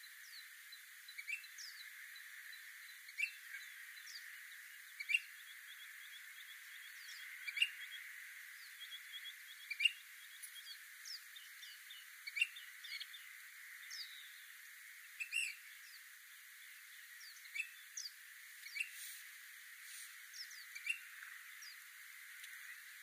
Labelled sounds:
Ash-throated Flycatcher (Myiarchus cinerascens)
- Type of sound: call